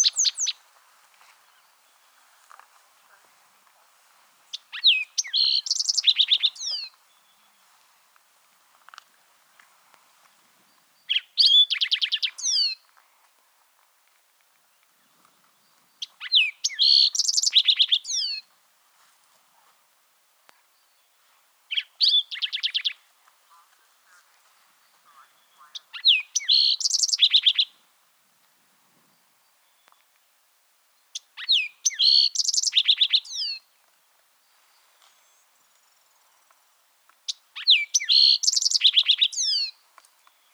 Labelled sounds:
Green-tailed Towhee (Pipilo chlorurus)
- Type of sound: song